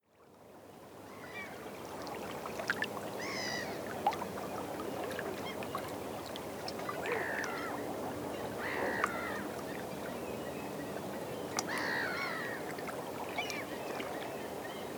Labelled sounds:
Black-headed Gull (Chroicocephalus ridibundus)
- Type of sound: call
- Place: Kallvik, Helsinki, Uusimaa, Finland
- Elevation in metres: 0
- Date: 2020-04-19 06:30
- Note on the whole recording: Eurasian Oystercatcher in the foreground